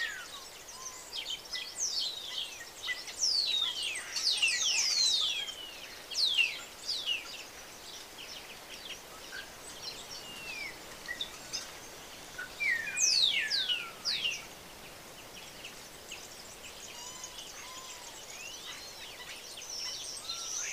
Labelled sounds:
Spotless Starling (Sturnus unicolor)
- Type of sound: call